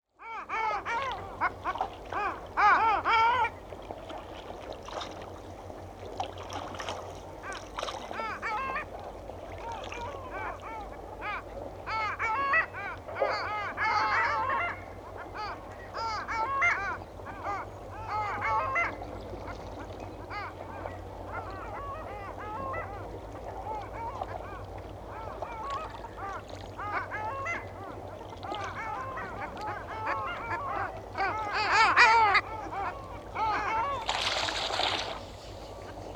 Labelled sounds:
Long-tailed Duck (Clangula hyemalis)
- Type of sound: song
- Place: Hel, Powiat pucki, Pomorskie, Poland
- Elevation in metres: 0
- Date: 2023-03-19 15:28